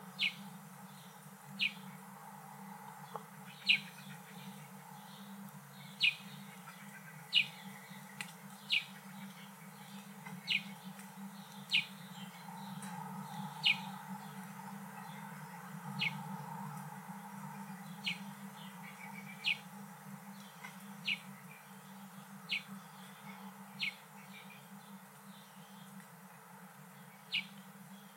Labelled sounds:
Eurasian Tree Sparrow (Passer montanus)
- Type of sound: call
- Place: Bobingen / Schwettinger -in Bayern, Germany
- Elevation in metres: 516
- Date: 2021-07-27